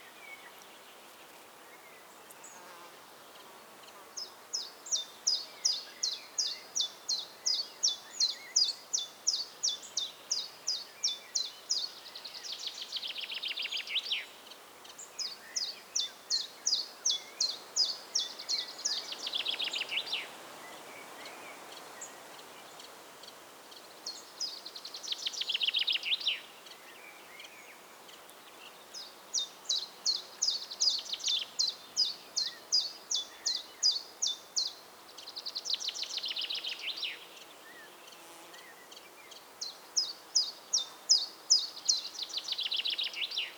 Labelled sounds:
Common Chiffchaff (Phylloscopus collybita)
- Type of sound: song